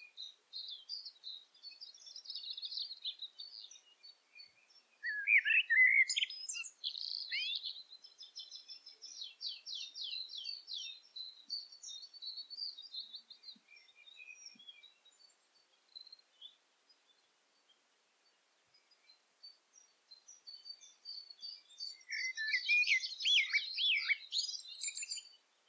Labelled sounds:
Common Blackbird (Turdus merula)
- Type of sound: song